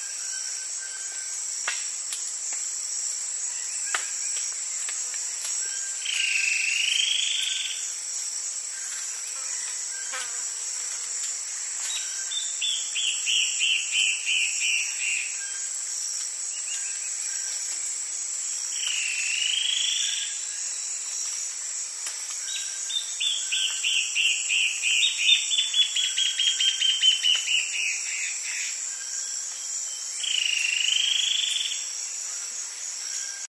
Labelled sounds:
Spot-throated Woodcreeper (Certhiasomus stictolaemus)
- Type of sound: song
- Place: PN Jau 2, State of Amazonas, Brazil
- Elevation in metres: 20
- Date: 2015-09-15 08:30